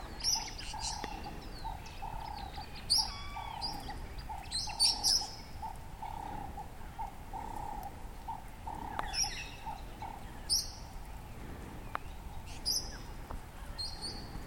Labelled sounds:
Meyer's Parrot (Poicephalus meyeri)
- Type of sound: call
- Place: Manyoni, Singida, Tanzania
- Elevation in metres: 1400
- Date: 2014-08-28 07:20